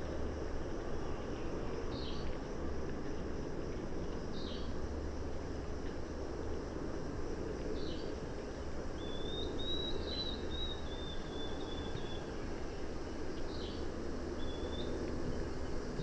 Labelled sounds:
Northern Beardless Tyrannulet (Camptostoma imberbe)
- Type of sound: song